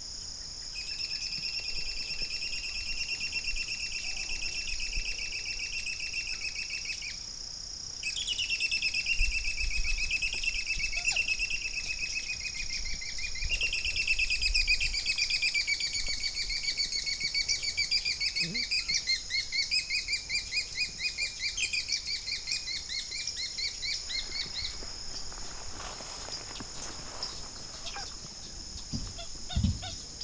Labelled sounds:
Loggerhead Kingbird (Tyrannus caudifasciatus)
- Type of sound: alarm call